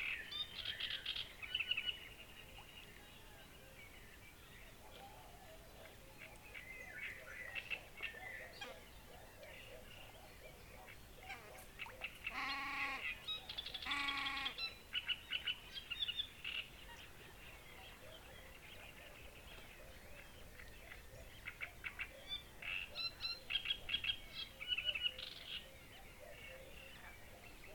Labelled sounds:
Great Reed Warbler (Acrocephalus arundinaceus)
- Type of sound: song